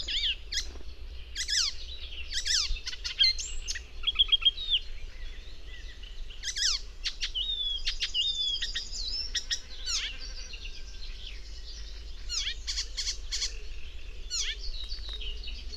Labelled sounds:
Icterine Warbler (Hippolais icterina)
- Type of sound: song